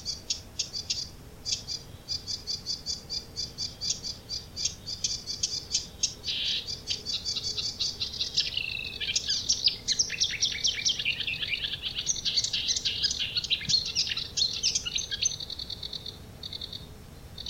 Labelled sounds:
Marsh Warbler (Acrocephalus palustris)
- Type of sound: song